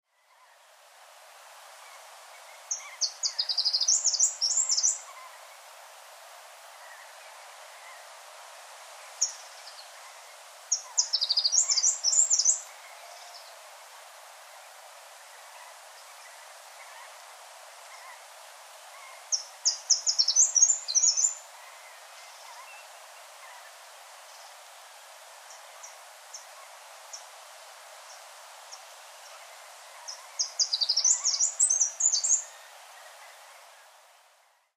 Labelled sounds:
Purple-banded Sunbird (Cinnyris bifasciatus)
- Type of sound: song
- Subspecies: microrhynchus
- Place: Mida Creek, Kenya
- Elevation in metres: 0
- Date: 2016-11-22 15:40